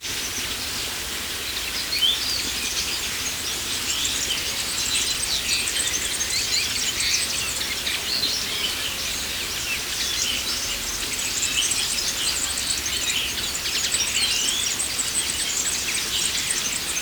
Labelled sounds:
Common Linnet (Linaria cannabina)
- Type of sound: song
- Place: Luz de Tavira (near Santa Luzia), Tavira, Faro, Portugal
- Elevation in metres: 10
- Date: 2019-01-16 12:04